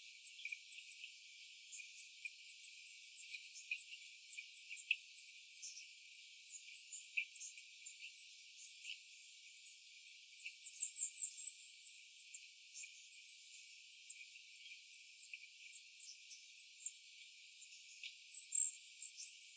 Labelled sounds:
Goldcrest (Regulus regulus)
- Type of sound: call